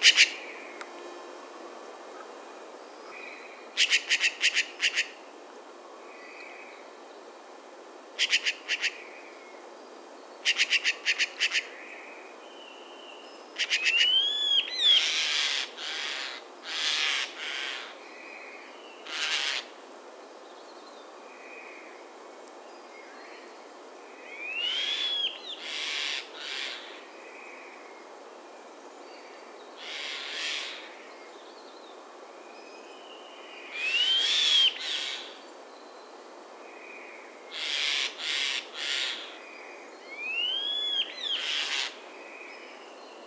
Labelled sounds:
Eurasian Jay (Garrulus glandarius)
- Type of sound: call